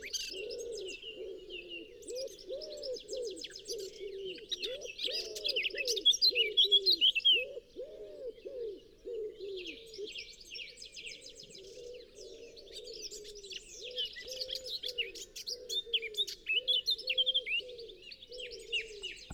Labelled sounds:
Eurasian Blackcap (Sylvia atricapilla)
- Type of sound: song